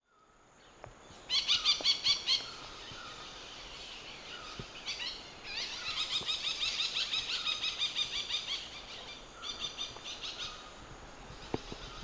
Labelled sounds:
Layard's Parakeet (Psittacula calthrapae)
- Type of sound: call, flight call
- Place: Kegalle, Sabaragamuwa Province, Sri Lanka
- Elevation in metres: 140
- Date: 2018-12-21 16:30
- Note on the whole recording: Noisy groups flying over access road to Gallene Gala resort in the late afternoon